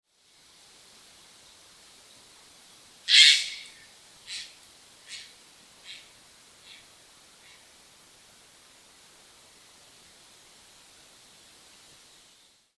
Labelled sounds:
Grey Heron (Ardea cinerea)
- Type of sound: nocturnal flight call
- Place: Helsinki, Santahamina, Finland
- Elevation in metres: 10
- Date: 2021-06-27 23:57
- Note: AudioMoth